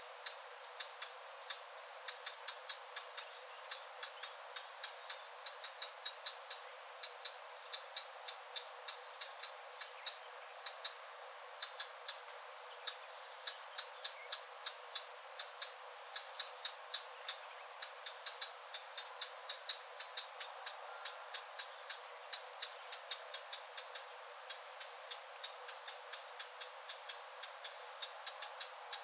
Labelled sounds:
Eurasian Blackcap (Sylvia atricapilla)
- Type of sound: alarm call